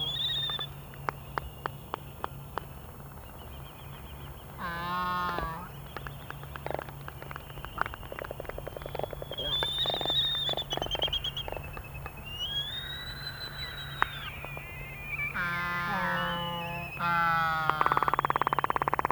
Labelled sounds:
Laysan Albatross (Phoebastria immutabilis)
- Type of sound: call
- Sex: female, male
- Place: Sand Island, Midway Atoll, United States
- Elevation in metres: 10
- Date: 1997-12-23 17:30
- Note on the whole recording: Laysan pair dancing ... unfiltered ... open mic ... one point stereo